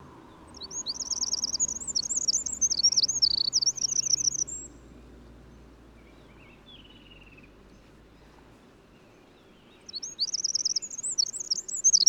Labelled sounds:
Eurasian Wren (Troglodytes troglodytes)
- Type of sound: song
- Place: Ren’ai Township, Nantou County, Taiwan Province, Taiwan
- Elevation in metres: 3100
- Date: 2018-06-29 16:31
- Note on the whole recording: Tascam DR100 MKIII + Telinga Stereo Pro 8 MKII + 22" Paralobe About 10m away